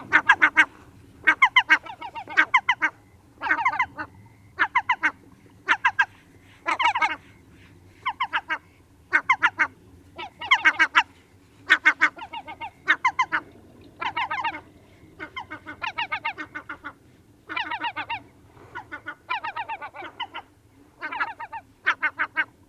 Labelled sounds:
Glaucous Gull (Larus hyperboreus)